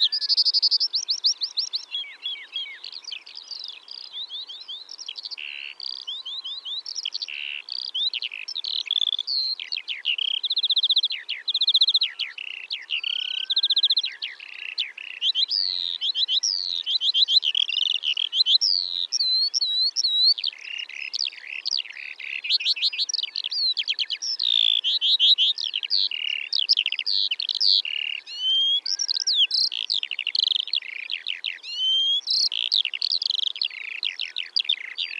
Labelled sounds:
Eurasian Skylark (Alauda arvensis)
- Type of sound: song